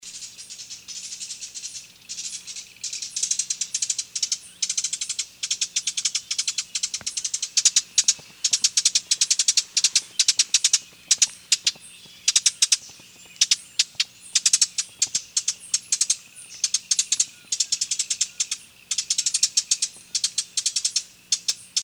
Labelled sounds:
Grey-breasted Wood Wren (Henicorhina leucophrys)
- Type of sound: alarm
- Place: Pichincha: Tandayapa ridge 3 km SSW Tandayapa, Ecuador
- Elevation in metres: 2300
- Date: 1993-09-22